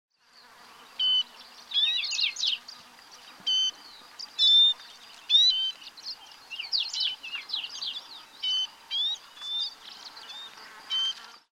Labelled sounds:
Pale-crowned Cisticola (Cisticola cinnamomeus)
- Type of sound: call
- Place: River wetland east of Mbala, Northern province, Zambia
- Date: 2016-09-16 10:00